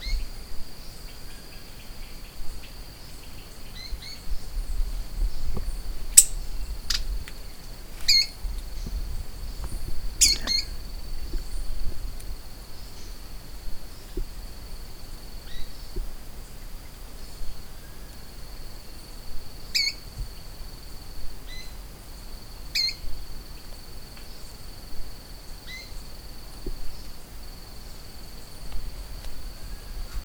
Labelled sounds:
Azara's Spinetail (Synallaxis azarae)
- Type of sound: call